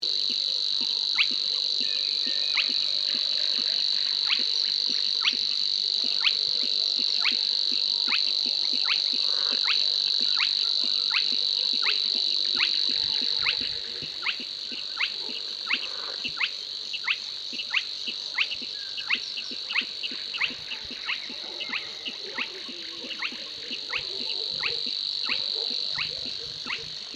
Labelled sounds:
Spotted Crake (Porzana porzana)
- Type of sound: song
- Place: Bialowieza, Poland
- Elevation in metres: 170
- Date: 2012-05-25 00:00